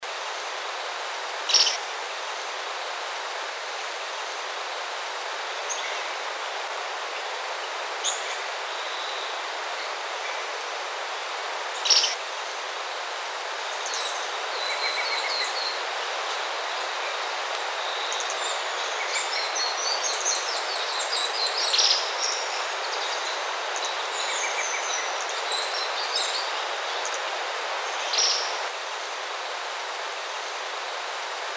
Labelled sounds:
Ochre-breasted Foliage-gleaner (Anabacerthia lichtensteini)
- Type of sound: call
- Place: Boa Nova, Bahia, Brazil
- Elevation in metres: 650
- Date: 1993-03-15